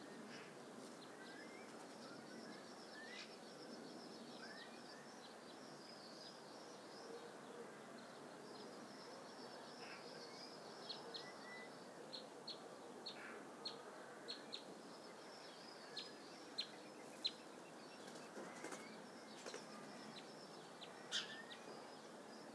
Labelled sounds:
Red Crossbill (Loxia curvirostra)
- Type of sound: call, flight call
- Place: Knott End-on-Sea, Fylde, Lancashire, England, United Kingdom
- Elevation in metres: 0
- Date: 2016-03-16 06:13
- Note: N6. Identification confirmed by Ralph Martin. Recorded using a Sony PCM-M10 digital audio recorder. Edited using Audacity; high pass filter